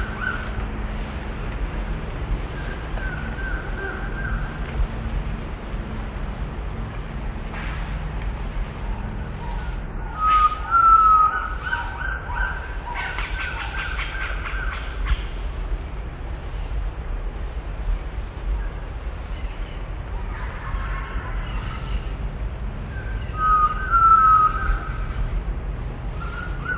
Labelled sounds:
Elusive Antpitta (Grallaria eludens)